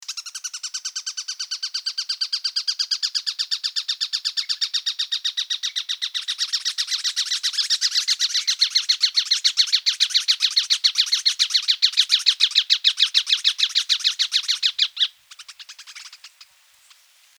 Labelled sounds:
Rufous-fronted Thornbird (Phacellodomus rufifrons)
- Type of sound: song
- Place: Anápolis, Paraíba do Sul, Rio de Janeiro, Brazil
- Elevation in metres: 550
- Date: 2017-09-02 10:30